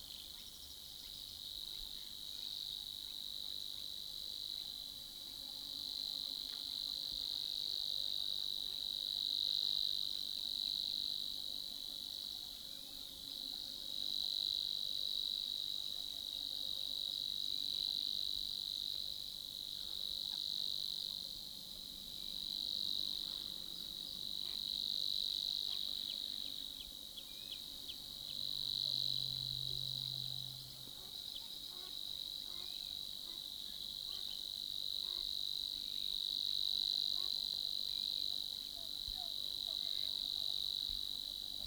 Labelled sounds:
Savi's Warbler (Locustella luscinioides)
- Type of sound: song